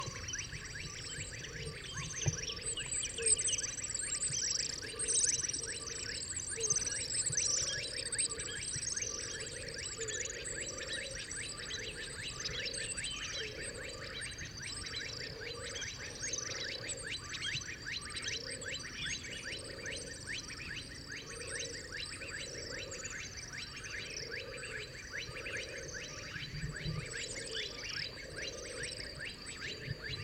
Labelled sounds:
Little Swift (Apus affinis)
- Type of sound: call, flight call
- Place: Jos Jarawa, Jos North, Plateau, Nigeria
- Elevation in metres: 1300
- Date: 2019-09-18 18:07
- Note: A flock calling high overhead near dusk